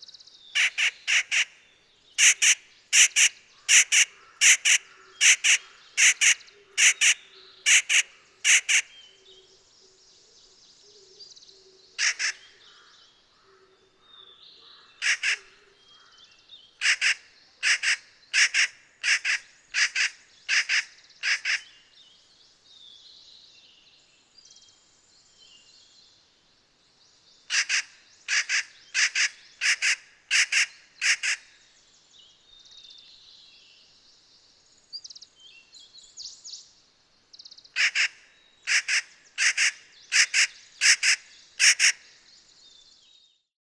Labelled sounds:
Kashmir Nutcracker (Nucifraga multipunctata)
- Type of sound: call